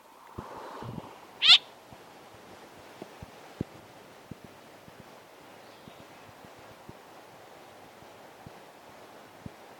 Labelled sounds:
White-breasted Woodswallow (Artamus leucorynchus)
- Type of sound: call
- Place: Kelimutu, Kabupaten Ende, Nusa Tenggara Timur, Indonesia
- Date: 1998-08-26